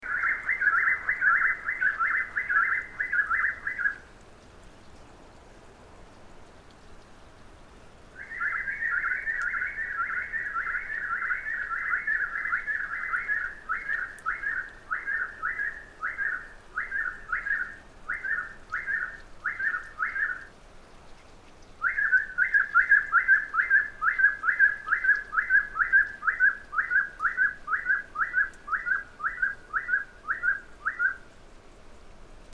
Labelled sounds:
Stripe-faced Wood Quail (Odontophorus balliviani)
- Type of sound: song
- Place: San Luis, Abra Malaga, Cusco dept., Peru
- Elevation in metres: 3000
- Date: 2011-03-24 10:40